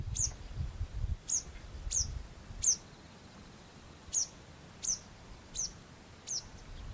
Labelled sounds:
Eastern Yellow Wagtail (Motacilla tschutschensis)
- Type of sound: flight call
- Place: Gunsan-si, Jeollabuk-do, South Korea
- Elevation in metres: 10
- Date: 2014-09-07 13:30
- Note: calling as it swam up to another individual